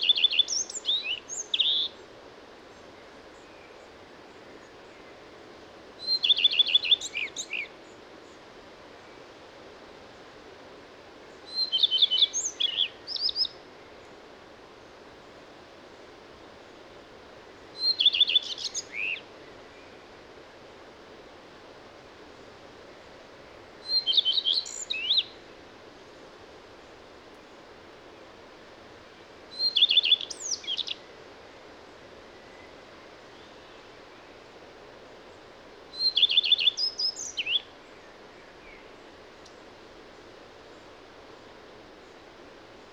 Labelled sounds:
Common Redstart (Phoenicurus phoenicurus)
- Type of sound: song